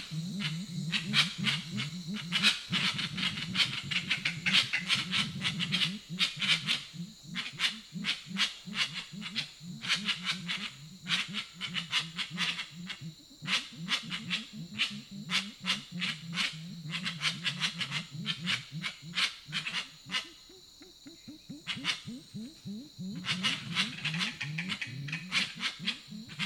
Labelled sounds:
Grey-winged Trumpeter (Psophia crepitans)